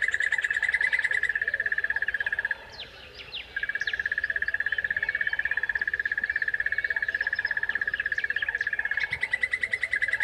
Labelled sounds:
Crested Barbet (Trachyphonus vaillantii)
- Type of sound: song